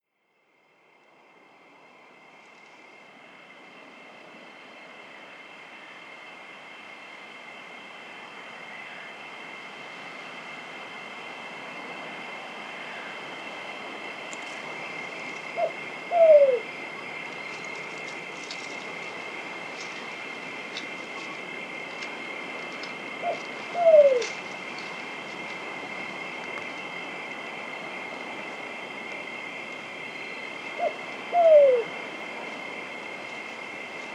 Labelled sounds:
Northern White-faced Owl (Ptilopsis leucotis)
- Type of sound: song
- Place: Ille de Jata, Guinea-Bissau
- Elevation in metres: 0
- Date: 2020-01-18 19:44